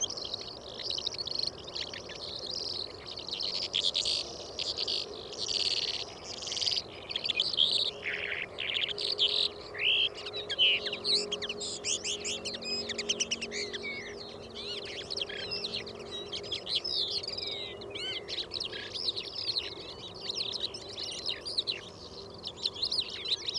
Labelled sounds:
Calandra Lark (Melanocorypha calandra)